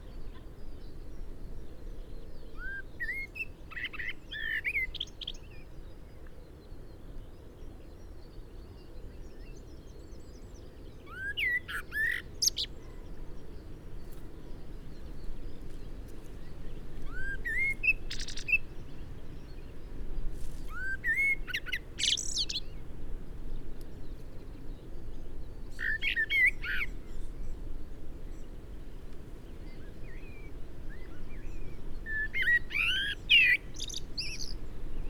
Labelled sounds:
Common Blackbird (Turdus merula)
- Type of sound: song